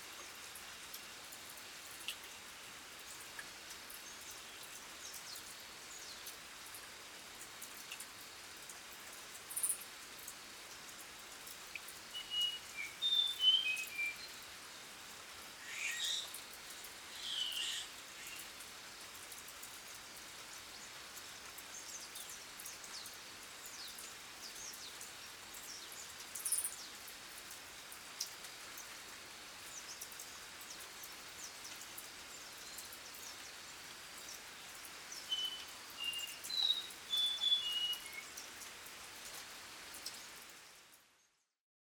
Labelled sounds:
Lesser Ground Robin (Amalocichla incerta)